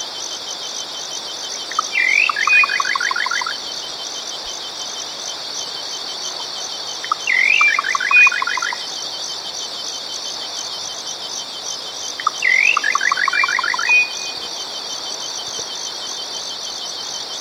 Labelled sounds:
Little Nightjar (Setopagis parvula)
- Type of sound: song